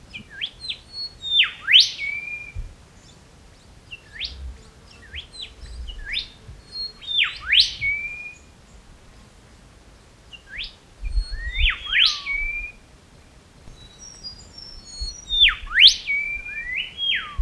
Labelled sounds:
Olive Whistler (Pachycephala olivacea)
- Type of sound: duet, song
- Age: adult
- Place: Uriarra, Yass Valley Council, New South Wales, Australia
- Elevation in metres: 1400
- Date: 2023-01-01 11:30
- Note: 3 birds in total calling. 2 birds doing the main song and another making calls from a bush nearby. High elevation shrubland on heath. Overcast and cool. Slight breeze